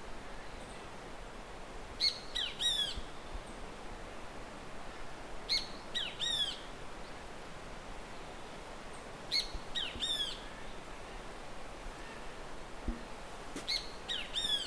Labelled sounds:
Great Kiskadee (Pitangus sulphuratus)
- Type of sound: song